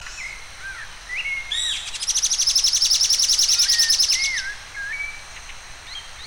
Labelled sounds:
Yellow-winged Tanager (Thraupis abbas)
- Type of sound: song
- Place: Lacanja, Chiapas, Mexico
- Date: 2003-04-09 18:00
- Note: ID certainty 100%. (Archiv. tape 163 side A track 48 seq. B)